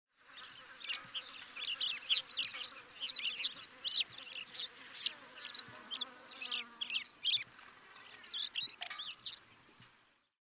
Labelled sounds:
Chestnut-backed Sparrow-Lark (Eremopterix leucotis)
- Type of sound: flight song
- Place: Mopani area, Kruger National Park, Limpopo, South Africa
- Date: 2013-02-09 10:00